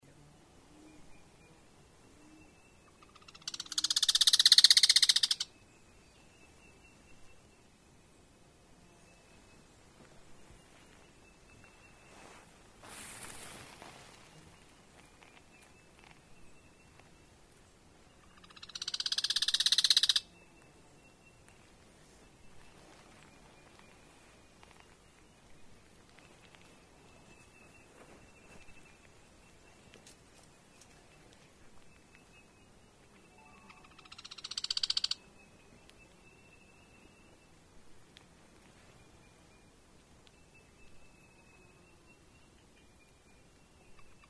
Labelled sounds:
Flammulated Treehunter (Thripadectes flammulatus)
- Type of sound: song
- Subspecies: flammulatus
- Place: San Lorenzo Ridge, Santa Marta Mountains, Colombia
- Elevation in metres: 2565
- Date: 2013-05-20 08:00
- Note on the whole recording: One ind. from a couple nesting nearby